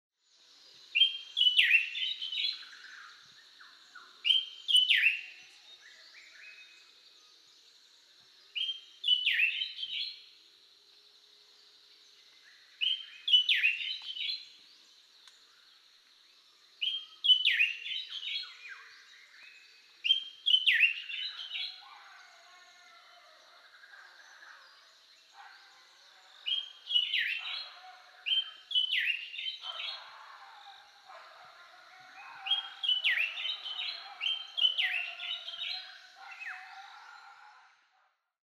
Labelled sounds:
Kretschmer's Longbill (Macrosphenus kretschmeri)
- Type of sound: song
- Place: East Usambara forest and tea plantation area, Tanga, Tanzania
- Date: 2019-11-04 07:30